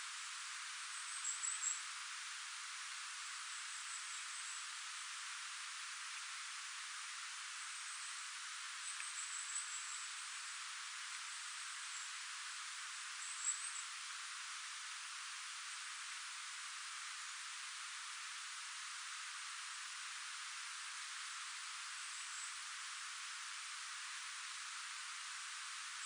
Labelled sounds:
Goldcrest (Regulus regulus)
- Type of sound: call